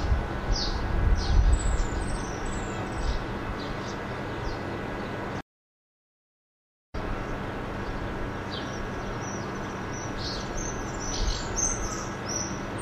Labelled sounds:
Little Swift (Apus affinis)
- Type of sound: flight call